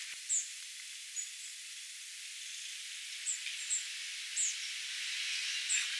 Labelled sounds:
Olive-backed Pipit (Anthus hodgsoni)
- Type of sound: call
- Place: Rechka Mishiha village at Baikal Ringing Station, Tankhoy, Irkutsk, Russian Federation
- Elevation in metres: 461
- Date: 2018-05-26 16:23